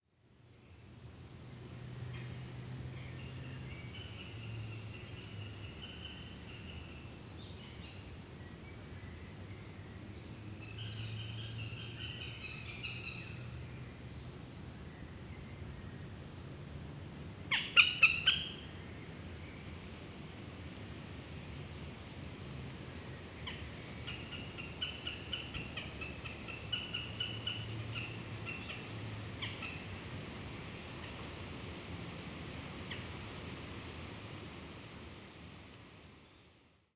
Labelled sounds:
Northern Goshawk (Accipiter gentilis)
- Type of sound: call
- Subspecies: gentilis
- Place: Naturpark Stromberg-Heuchelberg, Baden-Württemberg, Germany
- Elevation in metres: 400
- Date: 2020-05-30 17:14
- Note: Unattended recording from frequently used forest track in mixed forest. Equipment: Sony PCM-D100. Not exact location due to conservation. Extract of XC686400